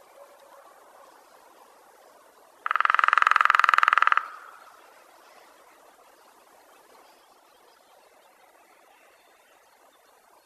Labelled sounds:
Lesser Spotted Woodpecker (Dryobates minor)
- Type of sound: drumming